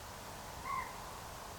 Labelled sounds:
Common Moorhen (Gallinula chloropus)
- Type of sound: nocturnal flight call
- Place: Arrondissement de Poitiers (near Liniers), Vienne, Nouvelle-Aquitaine, France
- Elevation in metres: 130
- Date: 2022-02-26 00:30